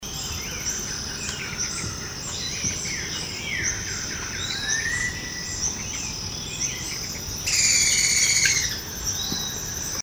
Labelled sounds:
Sepia-capped Flycatcher (Leptopogon amaurocephalus)
- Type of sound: song
- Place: Reserva Extrativista Alto Juruá. Foz do Tejo, Brazil
- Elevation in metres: 220
- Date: 1999-10-01 05:53
- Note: edge of várzea forest